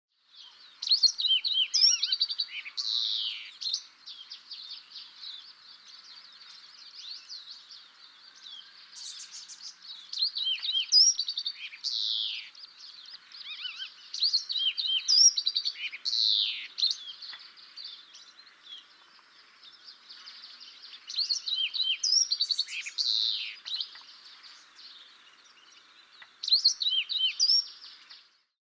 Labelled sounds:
Streaky-headed Seedeater (Crithagra gularis)
- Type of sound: song
- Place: Paarl Mountain area, Paarl, Western Cape, South Africa
- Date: 2017-09-17 08:30